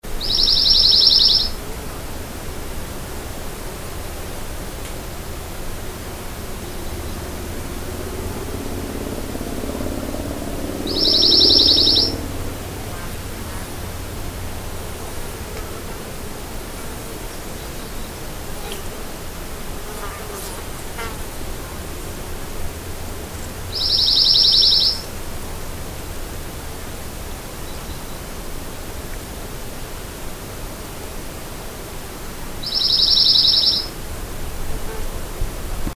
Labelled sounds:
Dark-eyed Junco (Junco hyemalis)
- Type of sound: song
- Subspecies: carolinensis
- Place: Cherohala Skyway, Hooper Bald, Nantahala National Forest, North Carolina, United States
- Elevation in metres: 1649
- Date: 2011-05-29